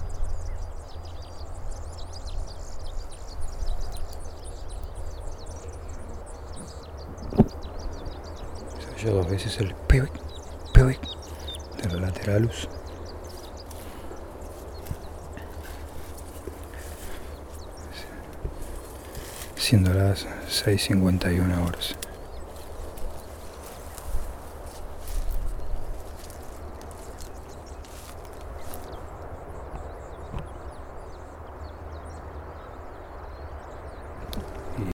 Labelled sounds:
Dot-winged Crake (Laterallus spiloptera)
- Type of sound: 'Pw' call